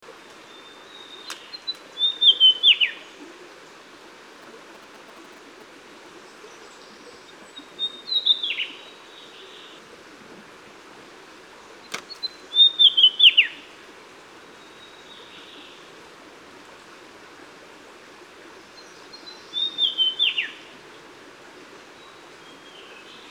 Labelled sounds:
Grey-bellied Tesia (Tesia cyaniventer)
- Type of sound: song
- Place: Giang Ly trail, lower Bidoup NP, Lâm Đồng, Vietnam
- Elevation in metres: 1500
- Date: 2017-02-07 09:14